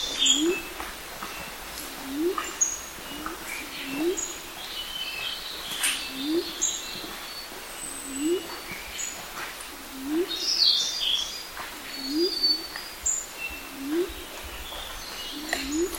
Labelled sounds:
Red-eared Fruit Dove (Ptilinopus fischeri)
- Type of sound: call
- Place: Lore Lindu National Park, Sulawesi, Indonesia
- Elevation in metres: 1900
- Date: 2014-09-10 09:00